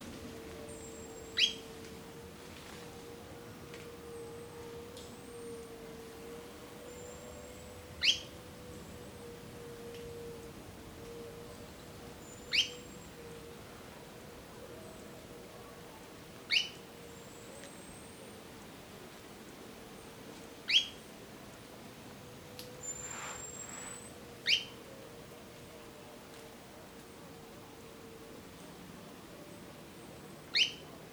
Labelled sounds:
Stripe-necked Tody-Tyrant (Hemitriccus striaticollis)
- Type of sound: call
- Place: Fortaleza, Fortaleza, Ceará, Brazil
- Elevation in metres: 20
- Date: 2012-01-22 08:05